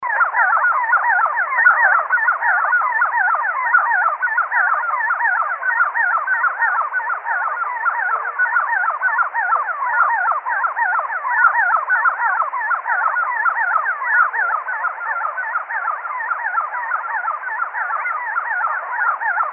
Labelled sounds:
Puna Tinamou (Tinamotis pentlandii)
- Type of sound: song
- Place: Parque Nacional Lauca, I Region, Chile
- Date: 1997-11-19